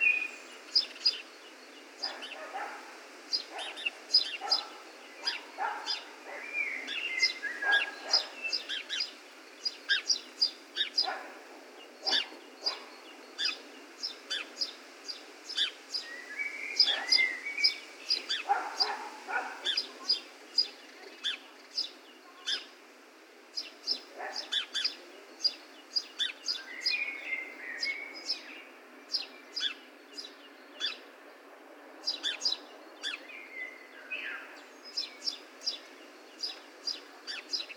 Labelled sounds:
House Sparrow (Passer domesticus)